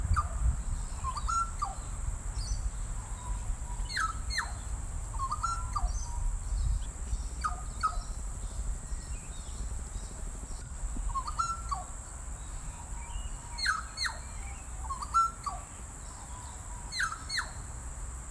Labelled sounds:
Grey Butcherbird (Cracticus torquatus)
- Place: Enoggera, Brisbane City, Queensland, Australia
- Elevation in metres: 30
- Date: 2021-01-21 17:00
- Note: EDIT: identified thanks to Marc Anderson. (Probably an easy one for all the experts around here, at first I thought it was a Currawong but actually nothing like it. Looked like a Honeyeater but I could not say which one if true.)